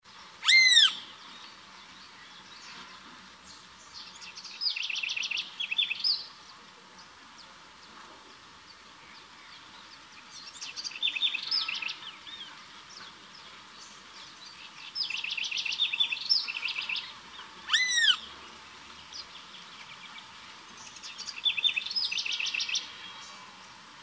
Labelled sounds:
House Wren (Troglodytes aedon)
- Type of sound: song
- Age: adult
- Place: Fusagasugá, Cundinamarca, Barrio Manila, Colombia
- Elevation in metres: 1699
- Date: 2020-03-18 17:20
- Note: Decreased noise